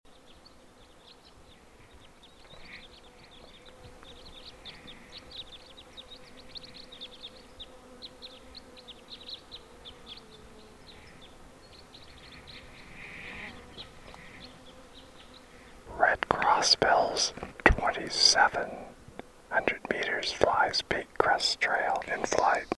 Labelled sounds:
Red Crossbill (Loxia curvirostra)
- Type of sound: flight call
- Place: Crest Trail, Chiricahua Mountains, United States
- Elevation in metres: 2700
- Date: 2008-07-17